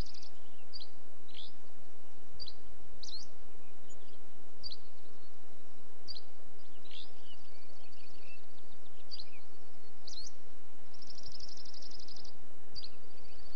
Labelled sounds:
American Dusky Flycatcher (Empidonax oberholseri)
- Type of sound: song